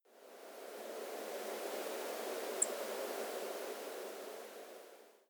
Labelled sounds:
Song Thrush (Turdus philomelos)
- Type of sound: flight call
- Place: Tychy Hetmańska (near Tychy), Tychy, śląskie, Poland
- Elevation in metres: 260
- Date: 2019-04-18 03:58
- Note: Nocturnal recording in the city, high pass filter 400 Hz, ZOOM H1